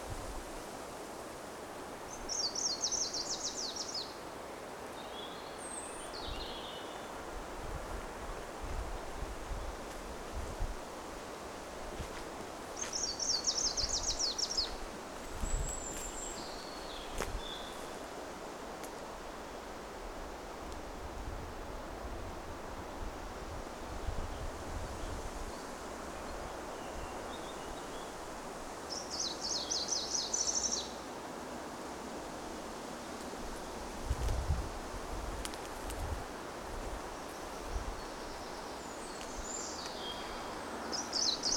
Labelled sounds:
Greenish Warbler (Phylloscopus trochiloides)
- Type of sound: song